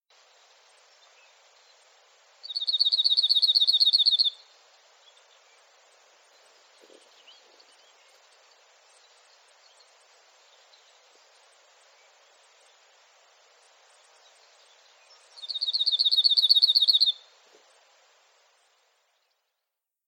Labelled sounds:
Cirl Bunting (Emberiza cirlus)
- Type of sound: song
- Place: Arbus, Provincia del Medio Campidano, Sardegna, Italy
- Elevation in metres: 100
- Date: 2017-05-12 09:00